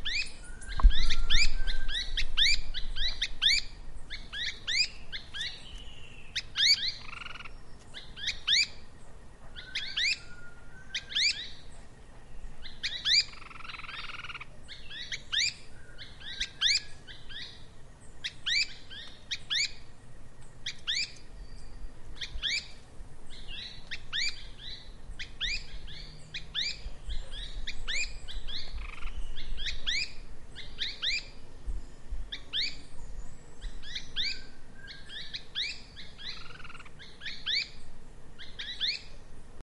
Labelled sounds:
Azara's Spinetail (Synallaxis azarae)
- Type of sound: song